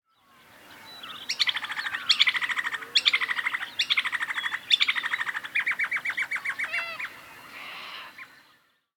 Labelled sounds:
Yellow-throated Miner (Manorina flavigula)
- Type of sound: call
- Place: Yathong Nature Reserve, Eastern Boundary, New South Wales, Australia
- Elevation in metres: 190
- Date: 2021-10-06 08:00